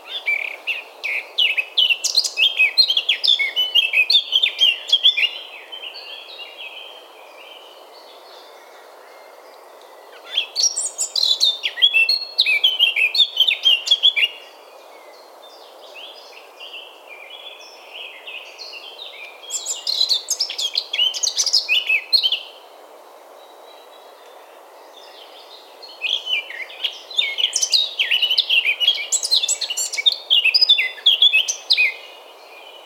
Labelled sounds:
Eurasian Blackcap (Sylvia atricapilla)
- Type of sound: song